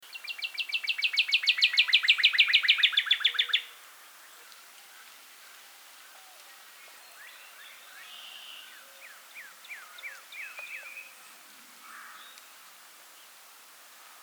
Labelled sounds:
Northern Cardinal (Cardinalis cardinalis)
- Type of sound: song
- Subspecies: cardinalis
- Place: Cobb Lake area, Norvell Township, Jackson County, Michigan, United States
- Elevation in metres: 300
- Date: 2017-02-26 09:16
- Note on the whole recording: Same bird as XC409008, XC409007